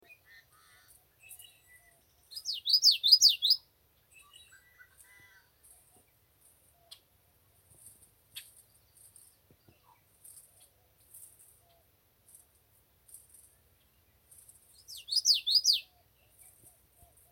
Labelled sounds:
Common Yellowthroat (Geothlypis trichas)
- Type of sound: song
- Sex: male
- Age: adult
- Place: Cibola National Wildlife Refuge (near Cibola), La Paz County, Arizona, United States
- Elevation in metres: 70
- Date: 2020-04-29 08:00
- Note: Adult male bird singing in a canal with some marshy vegetation growing in it on the edge of a cottonwood planted conservation area plot. Recording unmodified